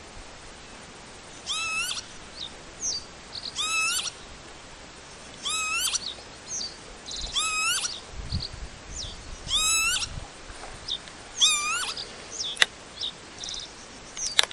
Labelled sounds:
Northern Lapwing (Vanellus vanellus)